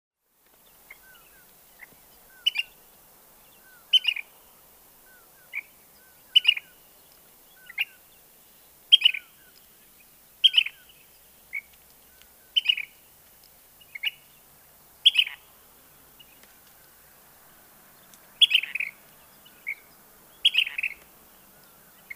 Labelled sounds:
Ash-throated Flycatcher (Myiarchus cinerascens)
- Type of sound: dawn song
- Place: Mission Trails Regional Park (from visitor center to Old Mission Dam area), San Diego, California, United States
- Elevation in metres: 80
- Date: 2019-06-22 05:08